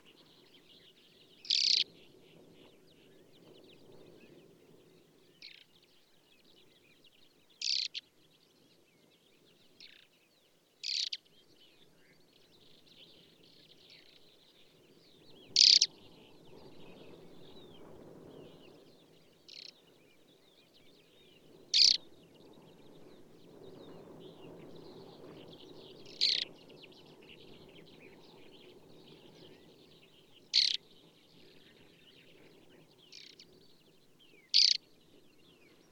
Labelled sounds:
Turkestan Short-toed Lark (Alaudala heinei)
- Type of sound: call
- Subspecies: heinei
- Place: Stary Talap, Kazakhstan
- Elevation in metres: 331
- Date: 2011-04-25 06:47